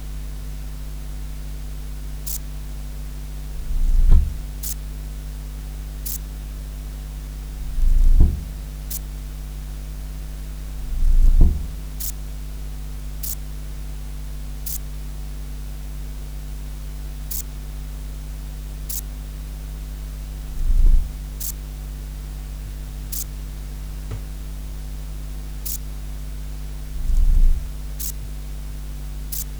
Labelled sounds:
Maquis Bush-cricket (Rhacocleis silvestrii)
- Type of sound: calling song